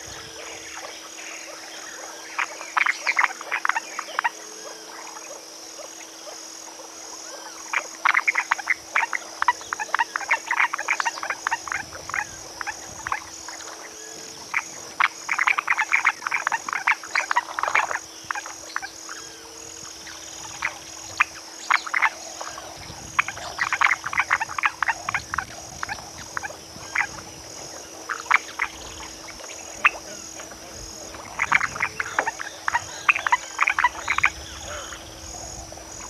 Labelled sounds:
Azure Gallinule (Porphyrio flavirostris)
- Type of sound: call